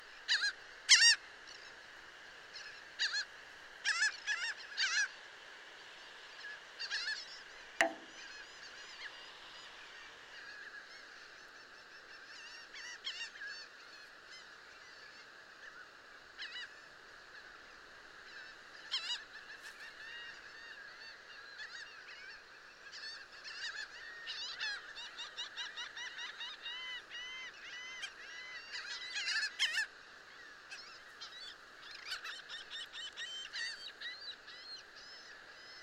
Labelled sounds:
Laughing Gull (Leucophaeus atricilla)
- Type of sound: call, flight call
- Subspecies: megalopterus
- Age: adult
- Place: El Islote, Mexico
- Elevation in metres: 0
- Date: 2020-06-24 07:00